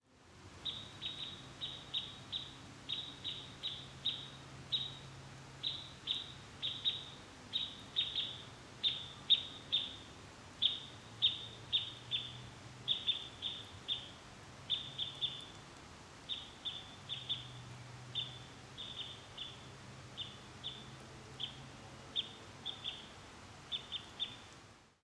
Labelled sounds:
Parrot Crossbill (Loxia pytyopsittacus)
- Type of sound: flight call
- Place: Innertavle östra, Umeå Municipality, Västerbottens län, Sweden
- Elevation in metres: 20
- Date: 2021-03-14 14:00